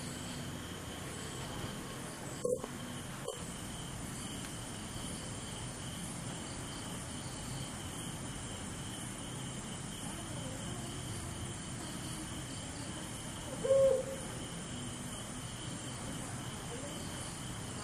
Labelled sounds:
Mottled Wood Owl (Strix ocellata)
- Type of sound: call